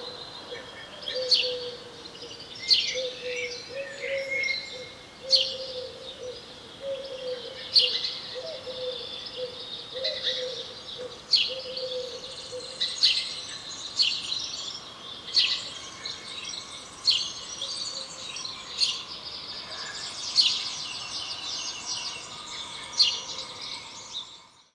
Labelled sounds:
House Sparrow (Passer domesticus)
- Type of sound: call